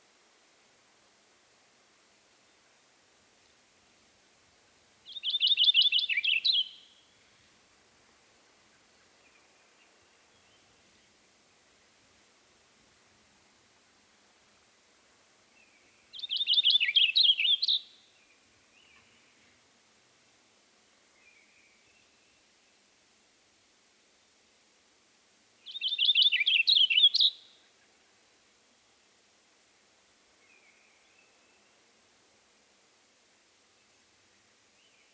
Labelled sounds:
Purple Finch (Haemorhous purpureus)